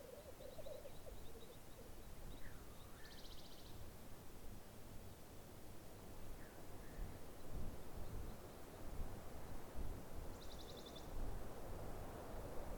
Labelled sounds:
Black Grouse (Lyrurus tetrix)
- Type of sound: song